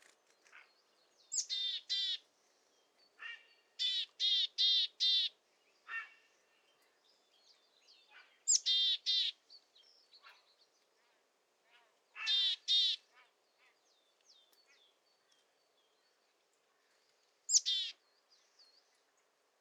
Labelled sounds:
Willow Tit (Poecile montanus)
- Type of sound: call